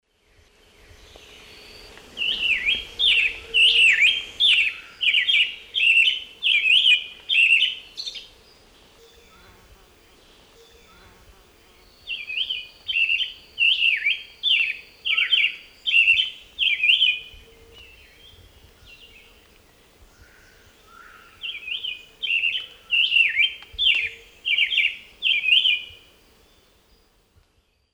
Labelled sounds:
Plumbeous-backed Thrush (Turdus reevei)
- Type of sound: song
- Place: Loja: Macará-Zapotillo road, Ecuador
- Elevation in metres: 425